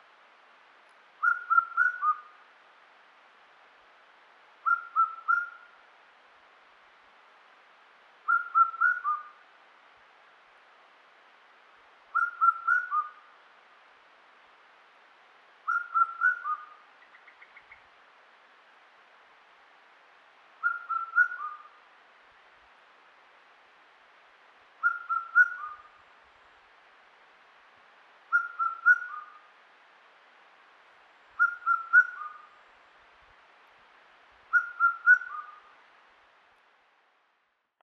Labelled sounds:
Indian Cuckoo (Cuculus micropterus)
- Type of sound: song